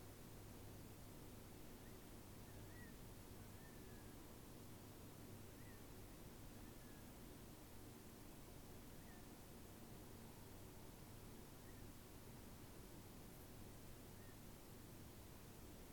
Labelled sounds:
Tawny Owl (Strix aluco)
- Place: Göttingen, Niedersachsen, Germany
- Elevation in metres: 150
- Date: 2021-09-20 03:00